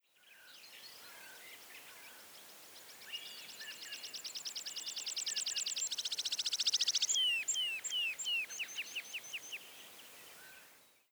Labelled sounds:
Meadow Pipit (Anthus pratensis)
- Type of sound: song
- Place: Rõude, Lääne-Nigula Parish, Lääne maakond, Estonia
- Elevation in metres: 10
- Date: 2021-04-19 18:30